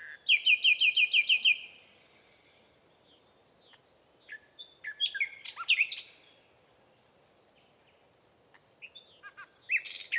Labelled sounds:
Common Nightingale (Luscinia megarhynchos)
- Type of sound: song